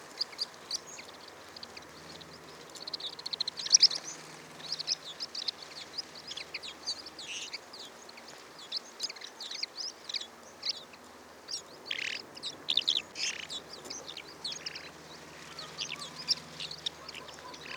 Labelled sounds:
Lapland Longspur (Calcarius lapponicus)
- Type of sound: call, flight call, raspy interaction calls
- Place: Marck, Pas-de-Calais, Hauts-de-France, France
- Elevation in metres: 0
- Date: 2020-10-03 14:00